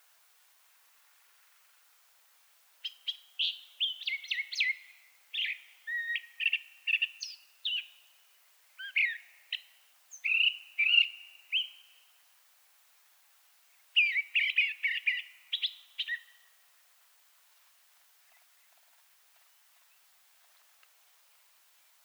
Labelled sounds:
Crissal Thrasher (Toxostoma crissale)
- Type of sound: song